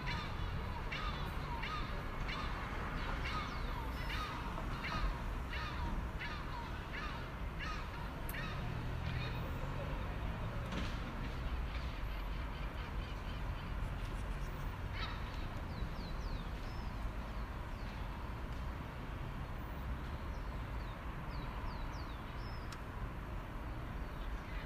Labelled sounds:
Kelp Gull (Larus dominicanus)